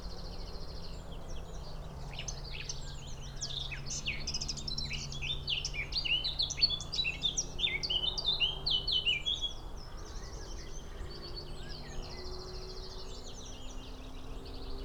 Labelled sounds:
Eurasian Blackcap (Sylvia atricapilla)
- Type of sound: song